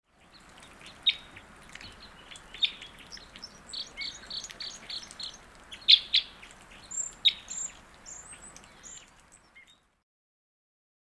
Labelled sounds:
Red Crossbill (Loxia curvirostra)
- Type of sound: flight call
- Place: Gmina Lipowiec Kościelny, mławski, mazowieckie, Poland
- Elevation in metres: 170
- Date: 2014-03-05 12:00